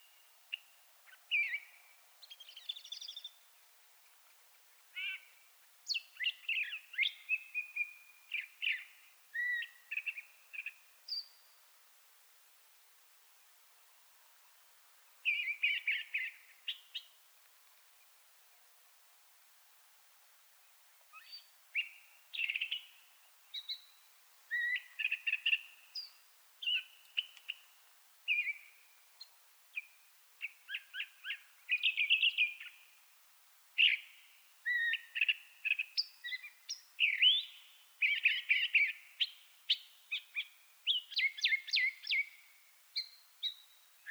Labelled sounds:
Crissal Thrasher (Toxostoma crissale)
- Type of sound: song
- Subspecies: crissale
- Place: San Bernardino National Wildlife Refuge, Cochise County, Arizona, United States
- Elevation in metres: 1100
- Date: 2010-03-05 07:20
- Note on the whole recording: second recording of this individual; appropriative song (to my knowledge, there are no background species in this recording except Picoides scalaris, so I think Verdin-like call is a deliberate thrasher phrase); other motifs sound like Song Sparrow, but may not be that at all, and Western Kingbird, a favorite of this species